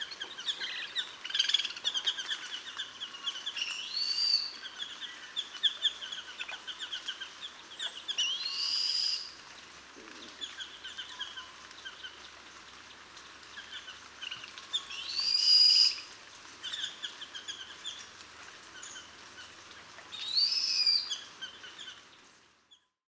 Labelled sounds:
White-throated Laughingthrush (Pterorhinus albogularis)
- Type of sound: call